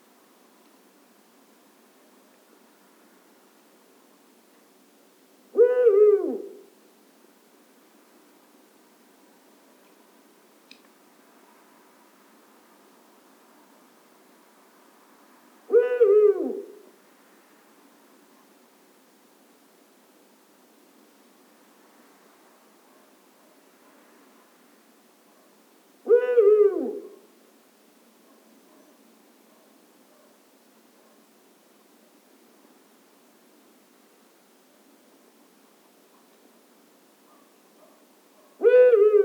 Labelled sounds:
Eurasian Eagle-Owl (Bubo bubo)
- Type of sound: song